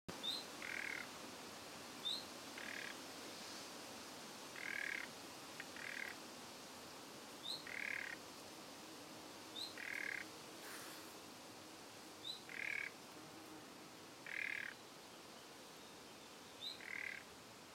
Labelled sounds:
Common Nightingale (Luscinia megarhynchos)
- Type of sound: alarm call
- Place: near Upstreet, Kent, England, United Kingdom
- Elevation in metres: 10
- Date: 2014-06-17 10:30
- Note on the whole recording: Alarm calls from pair presumably near nest